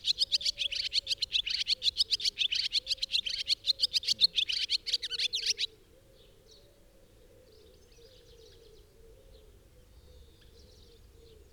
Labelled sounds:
Barn Swallow (Hirundo rustica)